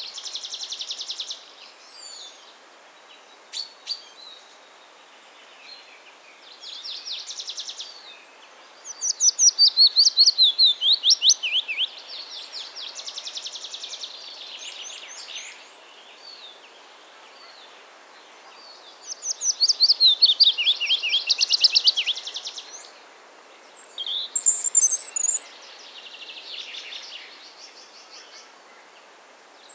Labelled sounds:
Willow Warbler (Phylloscopus trochilus)
- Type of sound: song